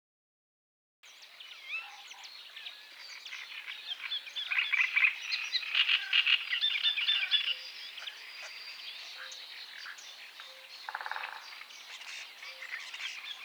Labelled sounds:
Great Reed Warbler (Acrocephalus arundinaceus)
- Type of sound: drumming, song
- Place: Teerofenbrücke, Uckermark (near Schwedt/Unteres Odertal), Gryfino County, Brandenburg, Germany
- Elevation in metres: 0
- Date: 2019-05-26 06:48